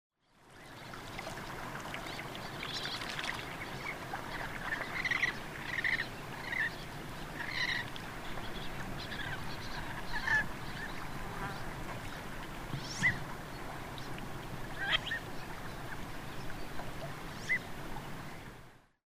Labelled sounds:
Bernier's Teal (Anas bernieri)
- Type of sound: call
- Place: Ampitsopitsoka, Mahajanga, Madagascar
- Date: 2012-10-12 10:00